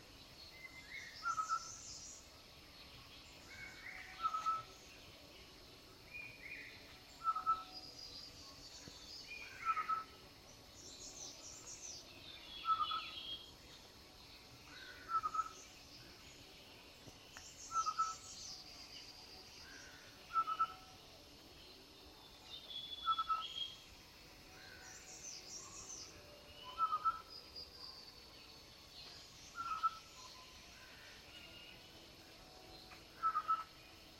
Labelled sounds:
Streak-breasted Scimitar Babbler (Pomatorhinus ruficollis)